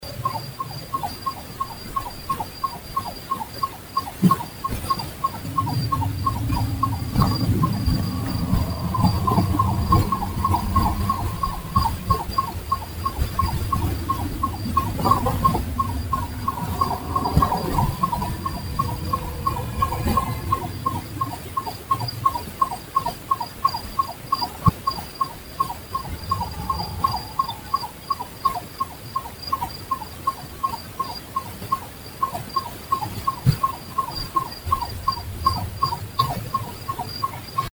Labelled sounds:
Golden Nightjar (Caprimulgus eximius)
- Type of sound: song
- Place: Rosso, Trarza, Mauritania
- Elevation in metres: 10
- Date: 2015-12-09 07:18